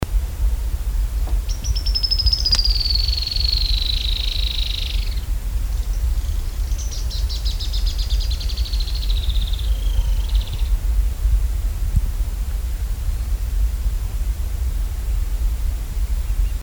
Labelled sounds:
Rusty-vented Canastero (Asthenes dorbignyi)
- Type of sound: song
- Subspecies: dorbignyi
- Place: Cochabamba: foot of Cerro Tuti, Bolivia
- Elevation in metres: 3640
- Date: 2023-01-14 11:05